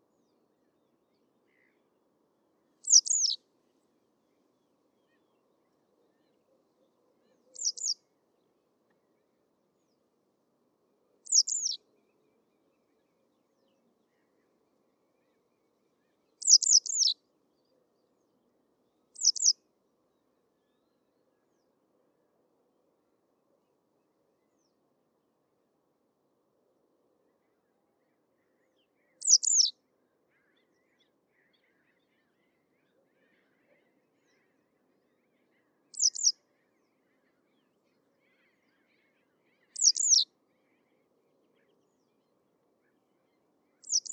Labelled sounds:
Western Yellow Wagtail (Motacilla flava)
- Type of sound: song